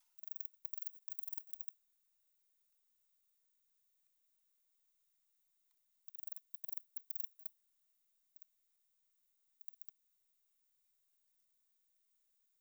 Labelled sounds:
Alpine Saw Bush-cricket (Barbitistes obtusus)
- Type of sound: calling song
- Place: Arrondissement de Nice (near Tende), Alpes-Maritimes, Provence-Alpes-Côte d'Azur, France
- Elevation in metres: 1600
- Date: 2023-08-23 08:00